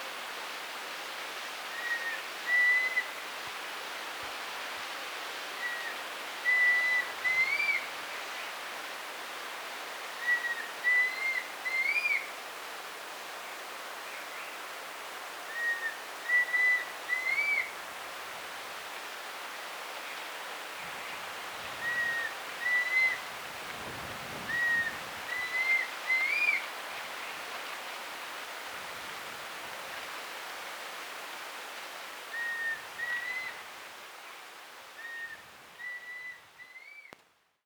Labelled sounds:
Cinnamon Attila (Attila cinnamomeus)
- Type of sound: song